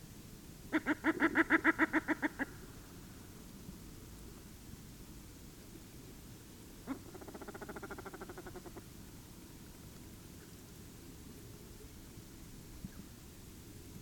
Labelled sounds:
Common Shelduck (Tadorna tadorna)
- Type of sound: call
- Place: Courtils, Manche, Normandy, France
- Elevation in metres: 0
- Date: 2021-02-21 20:00